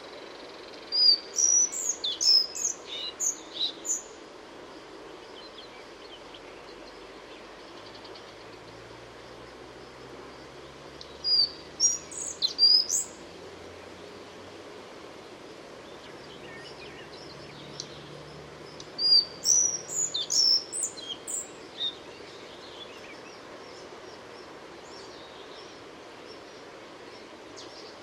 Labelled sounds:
Collared Flycatcher (Ficedula albicollis)
- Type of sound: song